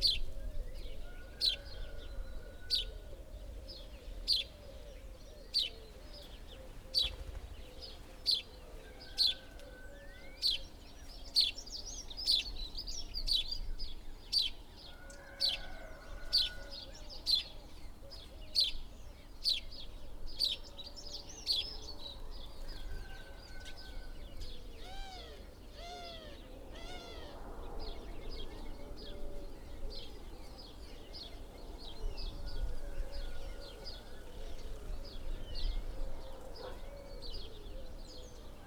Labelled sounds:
Eurasian Tree Sparrow (Passer montanus)
- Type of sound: call